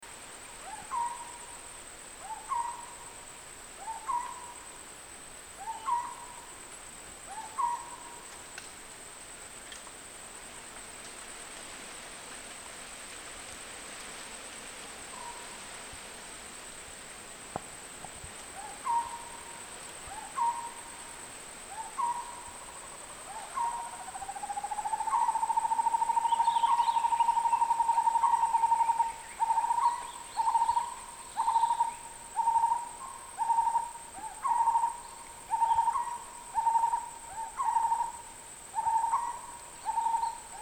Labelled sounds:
Lineated Barbet (Psilopogon lineatus)
- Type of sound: call, song
- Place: Sangkrous Preychheu Community Forest, Cambodia
- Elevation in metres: 60
- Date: 2010-11-12 09:00